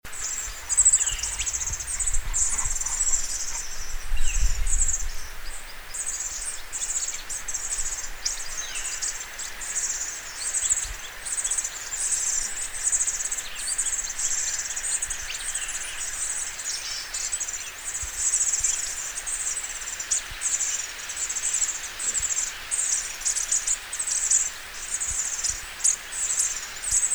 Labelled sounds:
American Bushtit (Psaltriparus minimus)
- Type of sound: call
- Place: Rocky Point Bird Observatory, Metchosin, Vancouver Island, BC, Canada
- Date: 2012-07-31 09:31